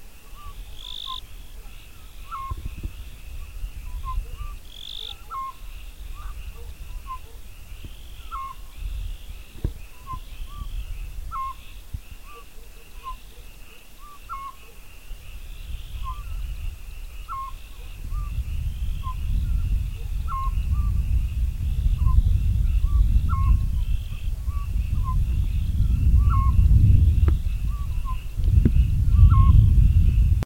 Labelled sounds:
Cyprus Scops Owl (Otus cyprius)
- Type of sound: song